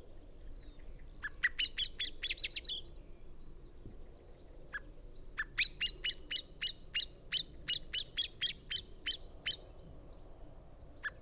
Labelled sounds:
Common Blackbird (Turdus merula)